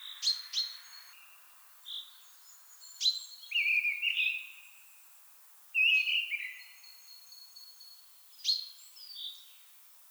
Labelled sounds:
Mistle Thrush (Turdus viscivorus)
- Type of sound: song